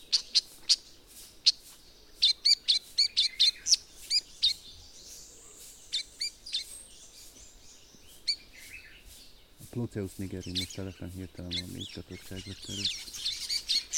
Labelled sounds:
Vieillot's Black Weaver (Ploceus nigerrimus)
- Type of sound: song